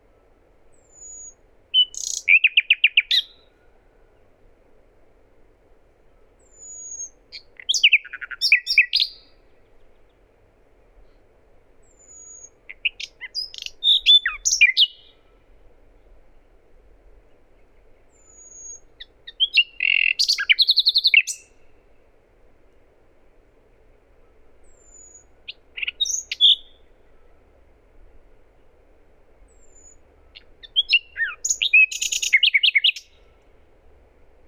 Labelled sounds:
Common Nightingale (Luscinia megarhynchos)
- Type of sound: song